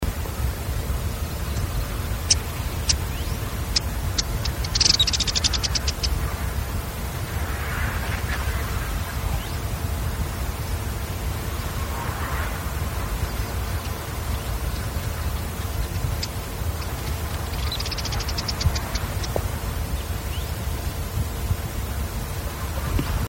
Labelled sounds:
Rothschild's Swift (Cypseloides rothschildi)
- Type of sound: calls in flight
- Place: Catamarca: between Las Juntas and La Silleta, Argentina
- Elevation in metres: 2000
- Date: 2022-11-23 19:05
- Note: Calls from a loose flock of 15 birds. Birds had been identified by I. Areta 30 minutes earlier. Areta et al. studied the species (2020, The Wilson Journal of Ornithology 132:690–702) but never recorded its voice in the wild. Recorded in mp3 format. Unfortunately, the microphone gain was set to -18 db